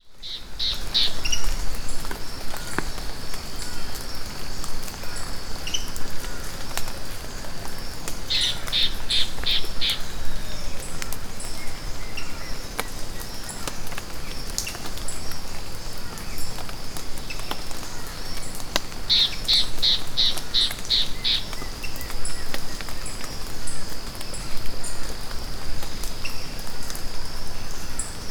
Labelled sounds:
Bertoni's Antbird (Drymophila rubricollis)
- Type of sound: call
- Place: PP Cruce Caballero, Misiones, Argentina
- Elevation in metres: 600
- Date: 2017-05-27 07:30